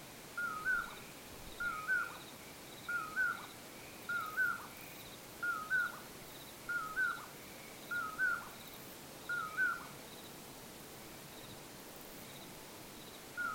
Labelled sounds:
Common Poorwill (Phalaenoptilus nuttallii)
- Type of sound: song